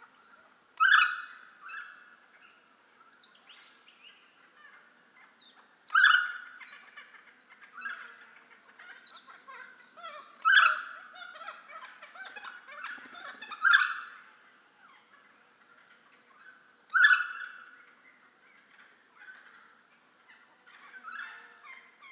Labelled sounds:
Noisy Friarbird (Philemon corniculatus)
- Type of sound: call